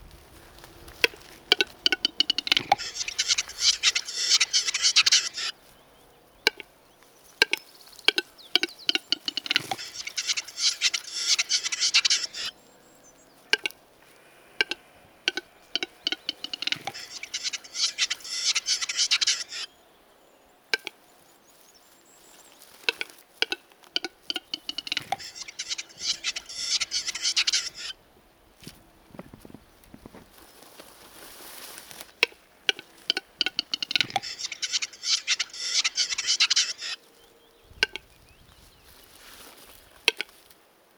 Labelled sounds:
Western Capercaillie (Tetrao urogallus)
- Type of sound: song